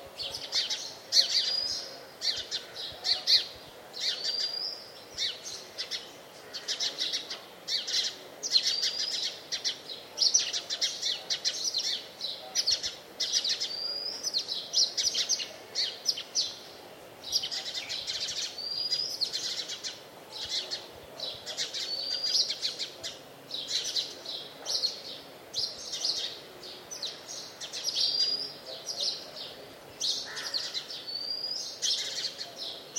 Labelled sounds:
House Sparrow (Passer domesticus)
- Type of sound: call